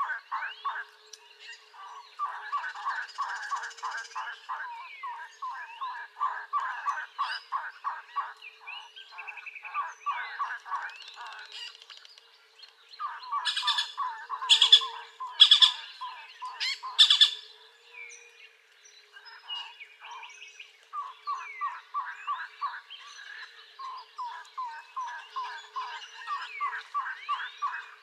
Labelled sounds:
Elegant Trogon (Trogon elegans)
- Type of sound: song